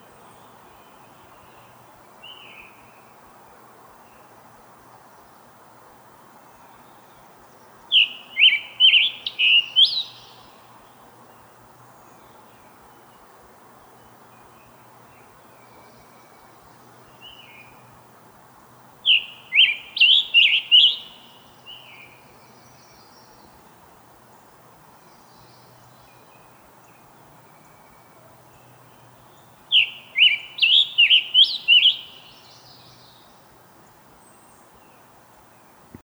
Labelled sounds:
Scarlet Tanager (Piranga olivacea)
- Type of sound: song